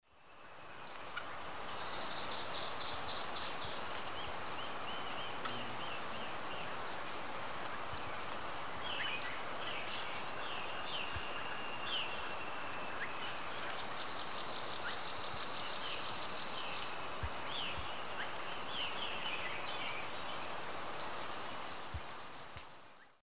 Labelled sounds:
Chestnut-vented Conebill (Conirostrum speciosum)
- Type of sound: dawn song
- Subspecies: amazonum
- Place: Cuzco: Megantoni, 'camp 1', right bank of Río Urubamba, Peru
- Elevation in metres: 800